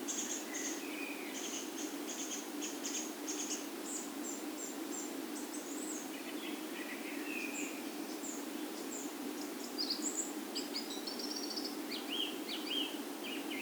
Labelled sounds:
Song Thrush (Turdus philomelos)